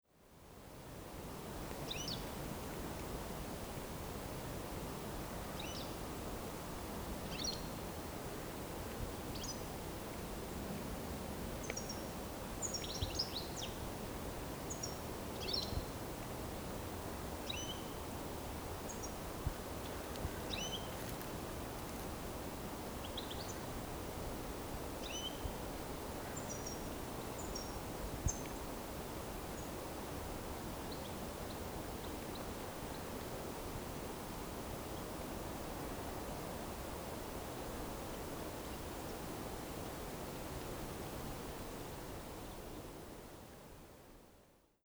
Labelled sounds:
European Goldfinch (Carduelis carduelis)
- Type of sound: call
- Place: Naturpark Stromberg-Heuchelberg, Baden-Württemberg, Germany
- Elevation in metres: 360
- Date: 2015-12-08
- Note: Single bird in tree top. Deciduous forest. Afternoon. Cut 1 of 2